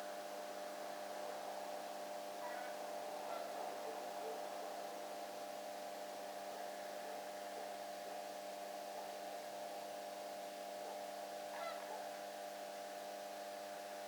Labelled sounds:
Greater Flamingo (Phoenicopterus roseus)
- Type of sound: flight call, nocturnal flight call
- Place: Aljarafe (near Sanlúcar la Mayor), Sevilla, Andalucía, Spain
- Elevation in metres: 140
- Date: 2024-03-19 04:10
- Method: in the hand